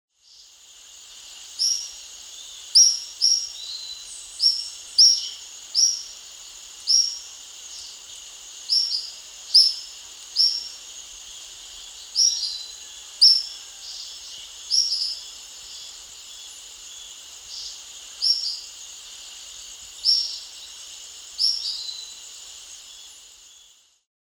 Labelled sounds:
Tropical Kingbird (Tyrannus melancholicus)
- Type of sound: call
- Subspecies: melancholicus
- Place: Esmeraldas: Playa de Oro, village and vicinity, Río Santiago, Ecuador
- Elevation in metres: 60